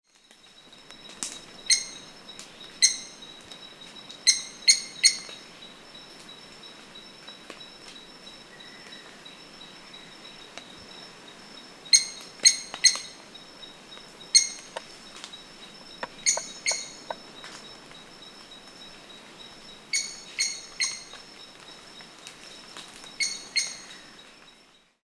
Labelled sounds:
White-bellied Tody-Tyrant (Hemitriccus griseipectus)
- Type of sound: canto
- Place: ESEC de Murici, Murici-AL, Alagoas, Brazil
- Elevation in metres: 580
- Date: 2017-06-14 07:55